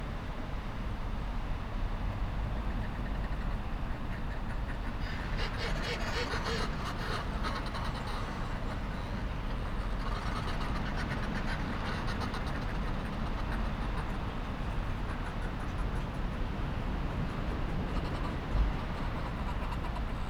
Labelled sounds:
Northern Fulmar (Fulmarus glacialis)
- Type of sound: call
- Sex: female, male
- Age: adult
- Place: Scarborough District (near Whitby), North Yorkshire, England, United Kingdom
- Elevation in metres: 10
- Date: 2020-02-21 09:51
- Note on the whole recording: Fulmar call ... DPA 4060 to Zoom H5 ... not filtered ... background noise ... lav mics clipped to bag